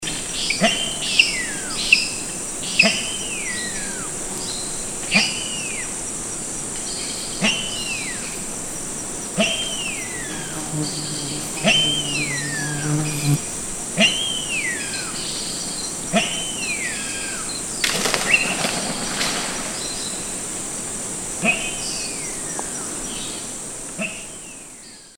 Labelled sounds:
Red-billed Curassow (Crax blumenbachii)
- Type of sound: call
- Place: Reserva Natural da Vale - Linhares, Espirito Santo, Brazil
- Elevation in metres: 40
- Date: 2001-01-26 08:39
- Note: Lowland forest. Calls by a male which, alarmed by our presence, flew up from the trail into the midstorey